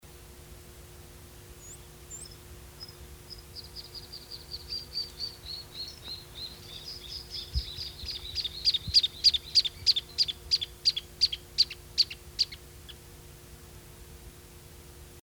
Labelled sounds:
Streak-fronted Thornbird (Phacellodomus striaticeps)
- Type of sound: song
- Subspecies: striaticeps
- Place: Argentina Salta: Finca El Candado, Argentina
- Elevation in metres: 2920
- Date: 2009-03-28 09:30